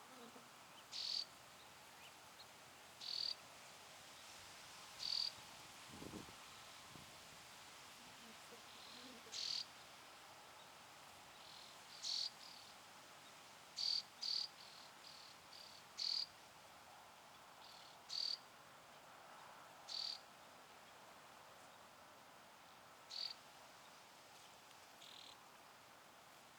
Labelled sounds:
Graceful Prinia (Prinia gracilis)
- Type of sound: call
- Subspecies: irakensis
- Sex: female, male
- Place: Khafji, Al-Khafji, Eastern Province, Saudi Arabia
- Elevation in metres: 0
- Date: 2021-10-22 07:30
- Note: A pair of Delicate Prinia (P. lepida irakensis) giving their contact call at the Khafji wastewater treatment plant. This represents the first documented observation of this taxon in Saudi Arabia, meaning that both P. gracilis and P. lepida occur in the country